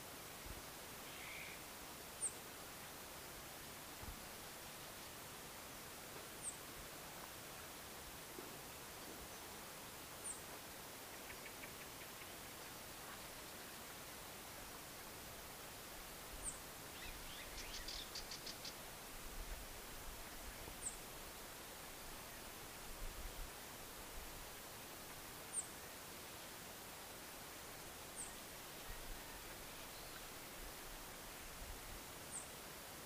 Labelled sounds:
Rock Bunting (Emberiza cia)
- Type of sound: call